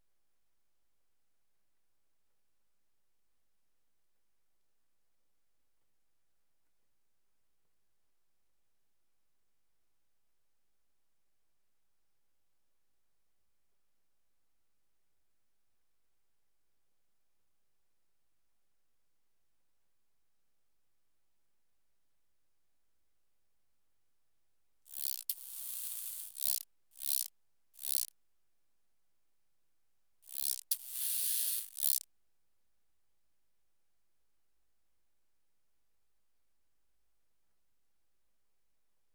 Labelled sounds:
Arcyptera fusca
- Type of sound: calling song